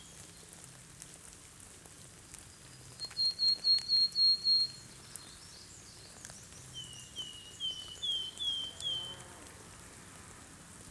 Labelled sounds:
Willow Tit (Poecile montanus)